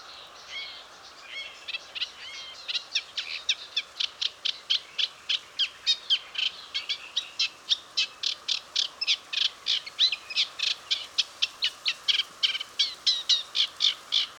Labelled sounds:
Eurasian Reed Warbler (Acrocephalus scirpaceus)
- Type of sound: song